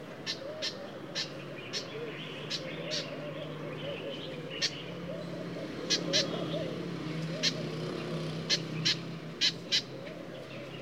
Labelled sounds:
Western Olivaceous Warbler (Iduna opaca)
- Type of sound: call
- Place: Banfora, Comoe, Cascades, Burkina Faso
- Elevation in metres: 300
- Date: 2012-11-30 08:00